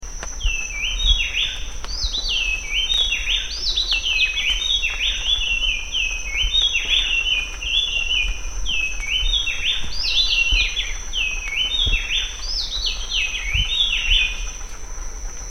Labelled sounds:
White-breasted Wood Wren (Henicorhina leucosticta)
- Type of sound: song
- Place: Mexico los tuxtlas Veracruz, Mexico
- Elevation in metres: 40
- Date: 2012-11-18 09:00